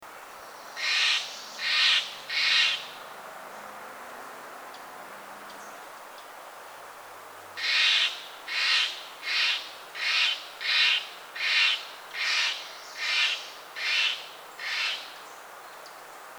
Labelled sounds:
Steller's Jay (Cyanocitta stelleri)
- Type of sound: call
- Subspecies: coronata
- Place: Oaxaca:Carretera 175/Puerto Angel-Oaxaca--Km158, Mexico
- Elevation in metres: 2300
- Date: 2015-03-28 09:47